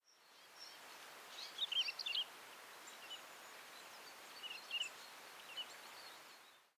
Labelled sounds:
Woodlark (Lullula arborea)
- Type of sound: flight call
- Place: Sääre, Saaremaa Parish, Saare County, Estonia
- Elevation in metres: 0
- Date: 2021-10-13 09:30
- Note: Migration call. HPF NR